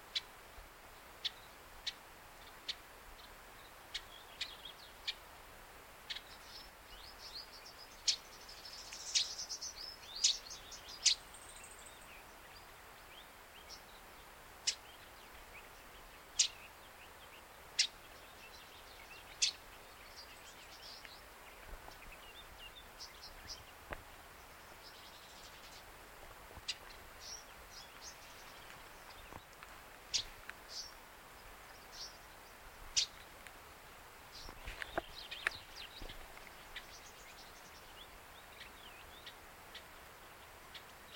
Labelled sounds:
Plain Leaf Warbler (Phylloscopus neglectus)